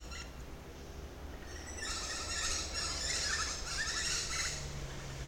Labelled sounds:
Great Slaty Woodpecker (Mulleripicus pulverulentus)
- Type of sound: flight call
- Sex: female, male
- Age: adult, juvenile
- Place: Kala Dhungi Range, Nainital, Uttarakhand, India
- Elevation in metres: 550
- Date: 2019-11-24 08:40